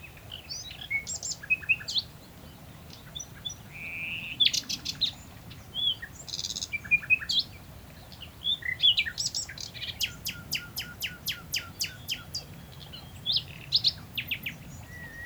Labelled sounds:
Common Nightingale (Luscinia megarhynchos)
- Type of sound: song